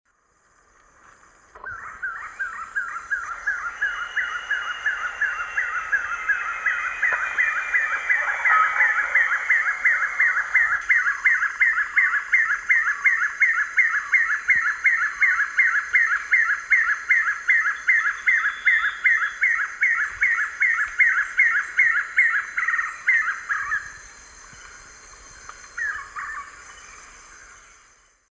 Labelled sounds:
Black-fronted Nunbird (Monasa nigrifrons)
- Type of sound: song
- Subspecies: nigrifrons
- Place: Loreto: between Iquitos and mouth of Río Napo, Peru
- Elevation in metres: 100